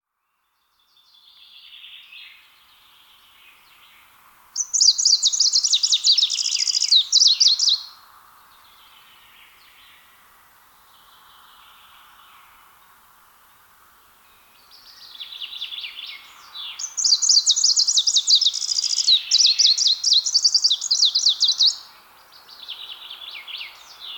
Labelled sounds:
Greenish Warbler (Phylloscopus trochiloides)
- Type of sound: song
- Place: Tikkamäki, Muurame, Central Finland, Finland
- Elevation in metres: 140
- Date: 2009-05-25 06:30